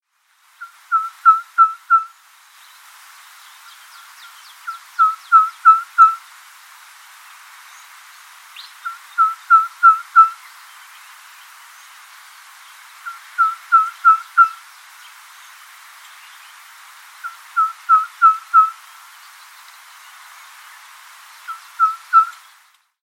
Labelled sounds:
Olive Bushshrike (Chlorophoneus olivaceus)
- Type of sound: song
- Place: Bathurst District, Eastern Cape, South Africa
- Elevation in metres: 70
- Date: 2016-10-29 16:19